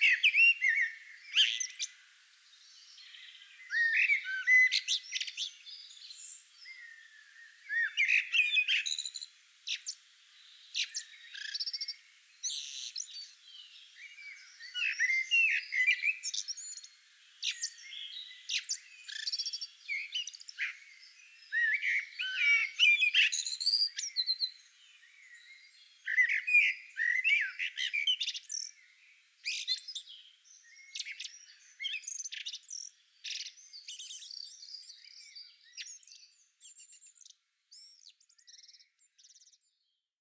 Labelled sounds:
Common Blackbird (Turdus merula)
- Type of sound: song